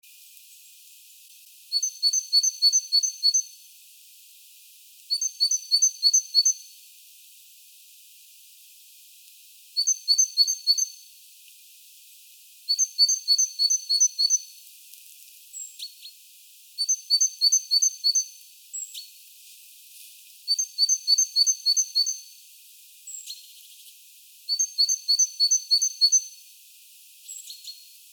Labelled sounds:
Great Tit (Parus major)
- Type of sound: song
- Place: Urzhumka, Zvenigovsky District, Mari El Republic, Russian Federation
- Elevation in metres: 60
- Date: 2014-03-30 08:30